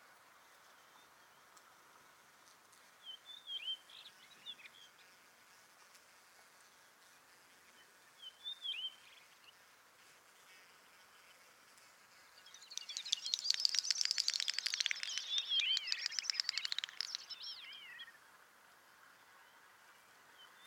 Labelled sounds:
Great Snipe (Gallinago media)
- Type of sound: song